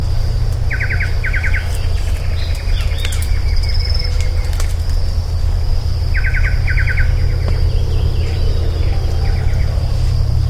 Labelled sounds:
Straight-billed Woodcreeper (Dendroplex picus)
- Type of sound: song
- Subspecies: picus
- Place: Bacia 69, Santarem, PA, Brazil
- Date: 2011-01-12